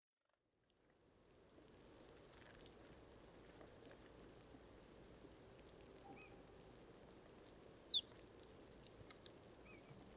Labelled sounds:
Marsh Tit (Poecile palustris)
- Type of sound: call
- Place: Osona (near Tavertet), Barcelona, Catalunya, Spain
- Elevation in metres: 850
- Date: 2020-01-26 12:22
- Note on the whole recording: Calls from a bird feeding in a mixed flock of Marsh Tit, Firecrest, Goldcrest and Crested Tit. Background noise: rainfall